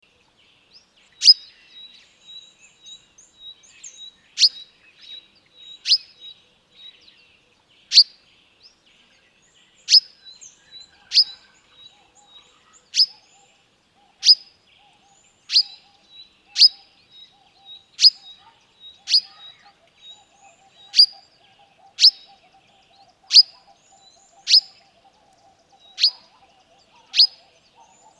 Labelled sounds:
African Pied Wagtail (Motacilla aguimp)
- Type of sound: call
- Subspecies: vidua
- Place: Gibe Gorge, Ethiopia
- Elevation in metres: 1600
- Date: 2015-01-12 08:30
- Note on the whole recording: calls from a bird along a small, drying oxbow off a large river, given as I walked towards it